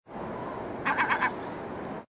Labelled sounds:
Yellow-legged Gull (Larus michahellis)
- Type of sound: song
- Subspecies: atlantis
- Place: Montaña Clara, Lanzarote, Las Palmas, Canary Islands, Spain
- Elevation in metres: 200
- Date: 2020-01-22 07:00